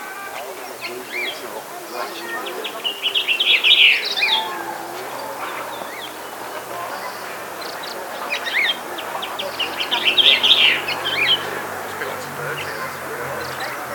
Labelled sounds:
Tenerife Blue Chaffinch (Fringilla teydea)
- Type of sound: call, song
- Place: Isora (near Adeje), Santa Cruz de Tenerife, Canarias, Spain
- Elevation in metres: 2100
- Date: 2017-04-09 11:35